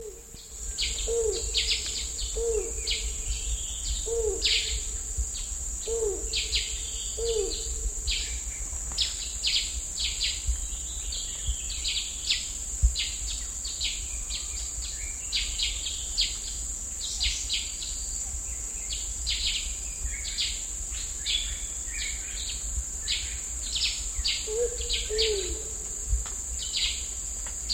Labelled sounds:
Bornean Ground Cuckoo (Carpococcyx radiceus)
- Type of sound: song
- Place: Sungai Wain Protection Forest, East Kalimantan, Borneo, Indonesia
- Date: 2001-12-18
- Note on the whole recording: Previously published on AVoCet as AV4921. Certainty: 100%. ID determined by: not specifically indicated; recordist normally sees birds recorded and indicates if any question. GPS: xeno-canto. Habitat: in primary forest